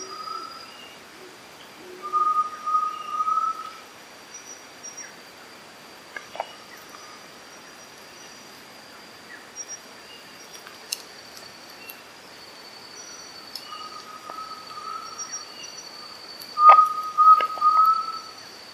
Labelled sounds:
Undulated Tinamou (Crypturellus undulatus)
- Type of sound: song